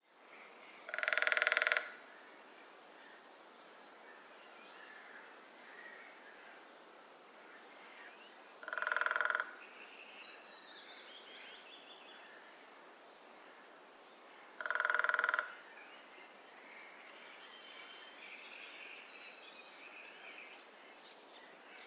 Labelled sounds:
Lesser Spotted Woodpecker (Dryobates minor)
- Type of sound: drumming
- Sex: male
- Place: Gmina Urszulin (near Babsk), Włodawa County, Lublin Voivodeship, Poland
- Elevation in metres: 170
- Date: 2022-04-30 19:20
- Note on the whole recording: dead trees on the small lake bank